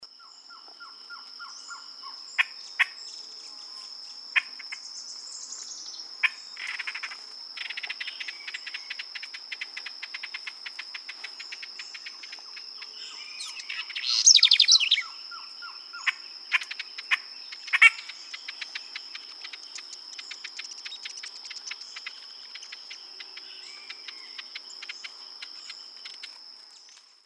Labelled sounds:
Henna-capped Foliage-gleaner (Clibanornis rectirostris)
- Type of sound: call
- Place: Pirapora, MG. Córrego dos Ovos, Brazil
- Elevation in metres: 540
- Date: 2002-02-11 08:20
- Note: Gallery forest in caatinga